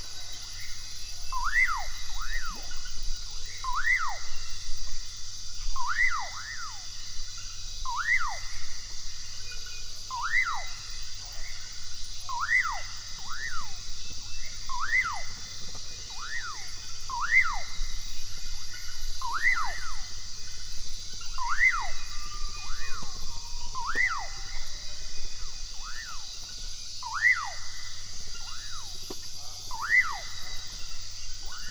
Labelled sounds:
Pauraque (Nyctidromus albicollis)
- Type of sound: song